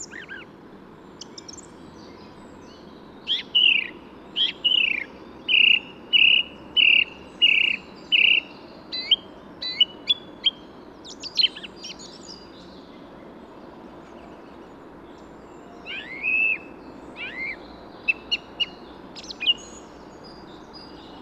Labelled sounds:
Song Thrush (Turdus philomelos)
- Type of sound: song